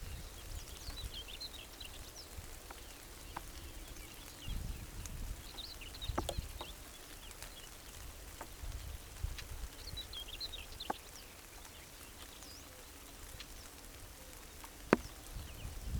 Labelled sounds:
Booted Warbler (Iduna caligata)
- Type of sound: song